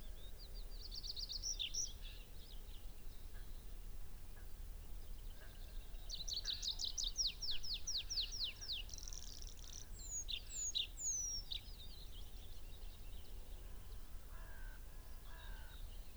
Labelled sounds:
Tree Pipit (Anthus trivialis)
- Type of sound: song